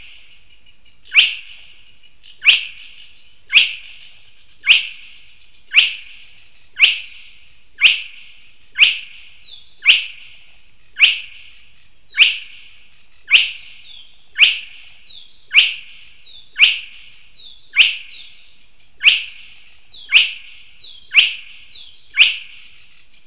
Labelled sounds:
Spotted Crake (Porzana porzana)
- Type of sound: song